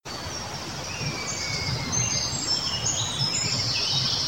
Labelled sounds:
Red Kite (Milvus milvus)
- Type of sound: call
- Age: adult
- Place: Ludwigsburg (near Schwieberdingen), Stuttgart, Baden-Württemberg, Germany
- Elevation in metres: 240
- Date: 2021-07-09 11:00